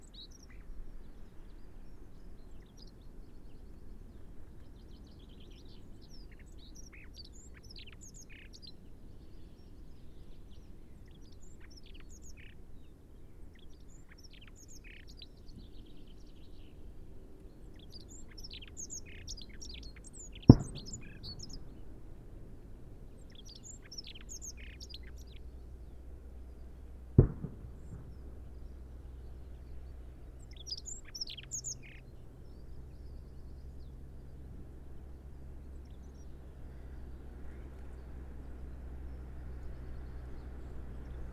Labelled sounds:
Dunnock (Prunella modularis)
- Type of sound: song
- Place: Ryedale District (near West Lutton), North Yorkshire, England, United Kingdom
- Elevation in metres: 100
- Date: 2017-03-05 08:01